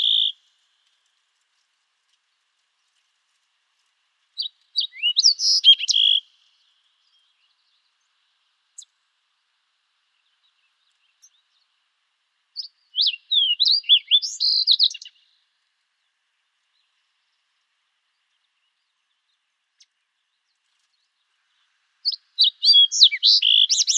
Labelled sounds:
Slate-colored Fox Sparrow (Passerella schistacea)
- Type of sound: song